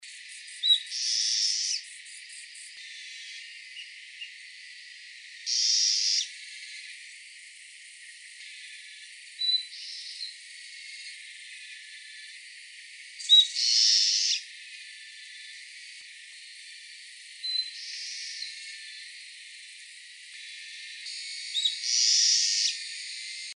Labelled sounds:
Ochre-rumped Antbird (Drymophila ochropyga)
- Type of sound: song
- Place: Rio Acima, Minas Gerais State, Brazil
- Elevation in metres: 985
- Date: 2010-03-09 10:06